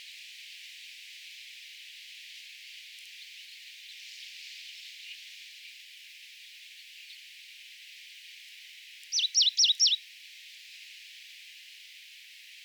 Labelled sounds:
Dusky Warbler (Phylloscopus fuscatus)
- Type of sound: song